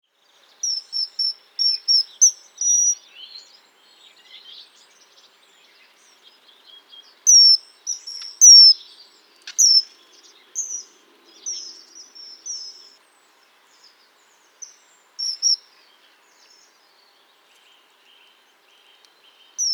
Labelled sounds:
Common Kingfisher (Alcedo atthis)
- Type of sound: song
- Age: adult
- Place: Västra Götalands län, Sweden
- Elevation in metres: 90
- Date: 2019-04-15 11:41